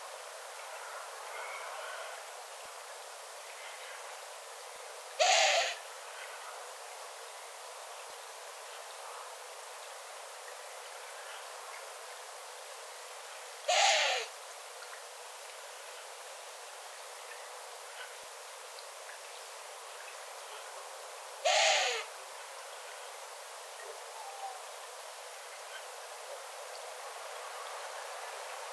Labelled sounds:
Long-eared Owl (Asio otus)
- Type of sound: call